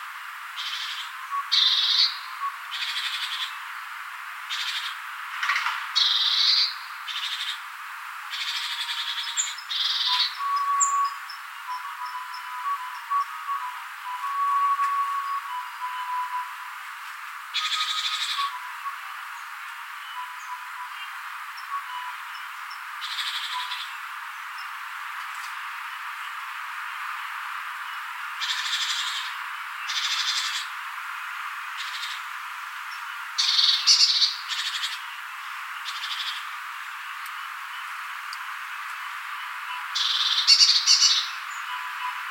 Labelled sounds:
Great Tit (Parus major)
- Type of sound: alarm call